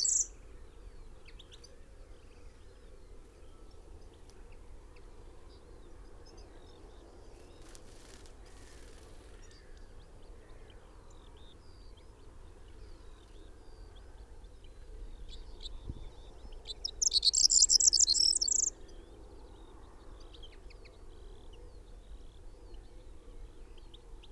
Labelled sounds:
Corn Bunting (Emberiza calandra)